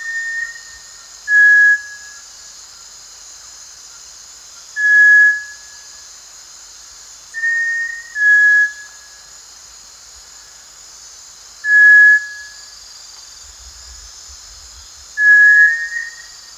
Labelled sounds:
Cinereous Tinamou (Crypturellus cinereus)
- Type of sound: song